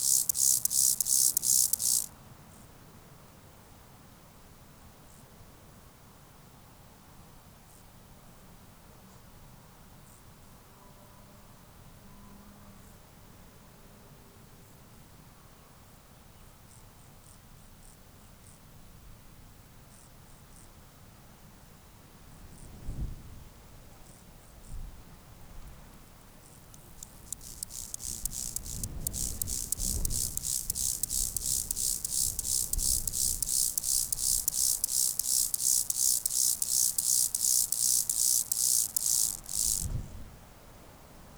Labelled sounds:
Chorthippus mollis
- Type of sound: calling song